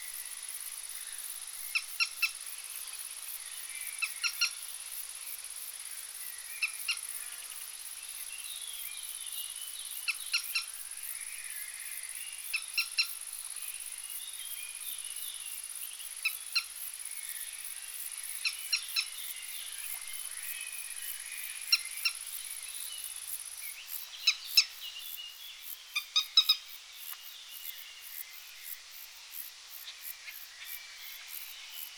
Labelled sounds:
Common Moorhen (Gallinula chloropus)
- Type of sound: call